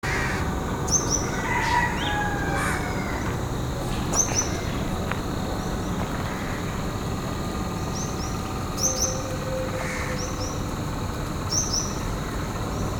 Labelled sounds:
Vigors's Sunbird (Aethopyga vigorsii)
- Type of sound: flight call
- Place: Bardez (near Calangute), North Goa, Goa, India
- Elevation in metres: 10
- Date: 2013-12-09 05:30